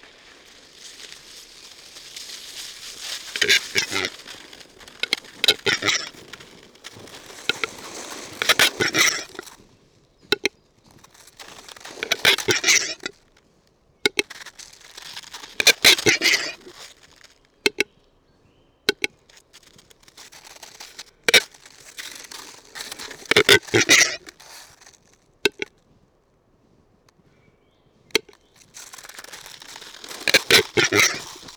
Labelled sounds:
Western Capercaillie (Tetrao urogallus)